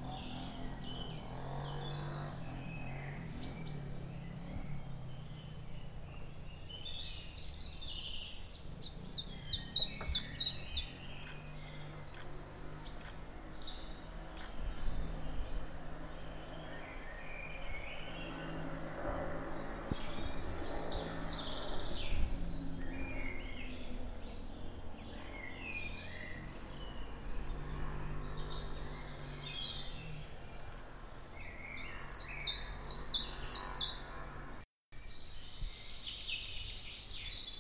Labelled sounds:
Iberian Chiffchaff (Phylloscopus ibericus)
- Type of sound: song